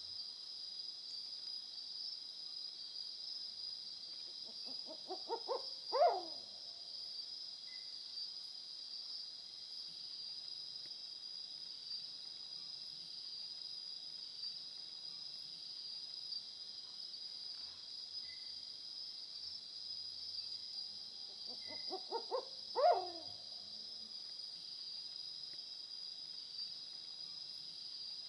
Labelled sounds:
Black-banded Owl (Strix huhula)
- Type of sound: song